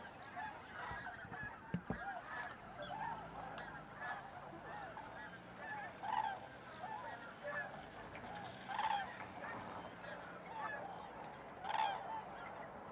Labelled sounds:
Tundra Swan (Cygnus columbianus)
- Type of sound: call
- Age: adult
- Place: Wuxing Farm, Nanchang, Jiangxi, China
- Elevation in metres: 20
- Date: 2023-12-14 07:24